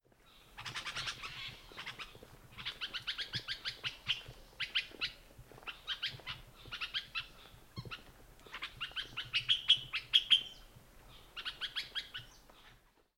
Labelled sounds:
Red-vented Bulbul (Pycnonotus cafer)
- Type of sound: alarm call, call
- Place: Sirohi, Rajasthan, India
- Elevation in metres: 1200
- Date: 2020-02-10 18:00
- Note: Agitated alarm calls at dusk from bird close to trail